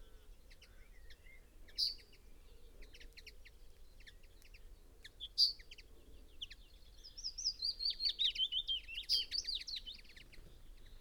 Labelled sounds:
Willow Warbler (Phylloscopus trochilus)
- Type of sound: song